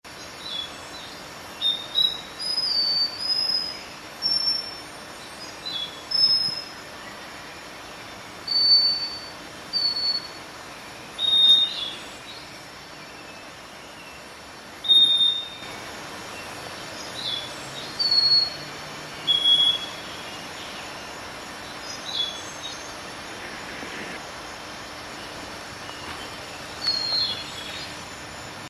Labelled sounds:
Southern Nightingale-Wren (Microcerculus marginatus)
- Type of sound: song
- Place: El Valle de Anton, Cocle, Panama
- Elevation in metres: 600
- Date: 2006-05-10 9:00
- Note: Counter-singing in background; song truncated in response to recordist's presence